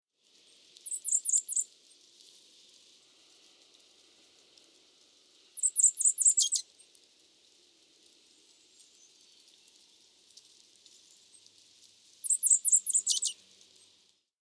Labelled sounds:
Slaty Flowerpiercer (Diglossa plumbea)
- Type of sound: song
- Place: Cerro de la Muerte summit, San José, Costa Rica
- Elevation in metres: 3400
- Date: 2010-03-19 10:30